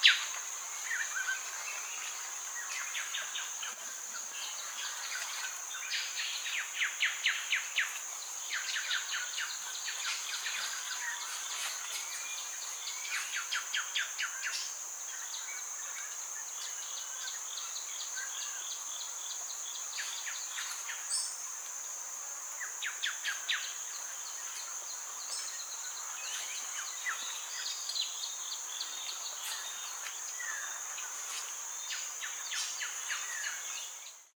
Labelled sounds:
Yellow-eyed Bristlebill (Bleda ugandae)